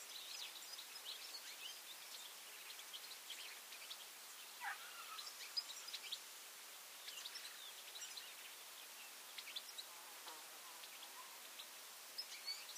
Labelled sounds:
European Goldfinch (Carduelis carduelis)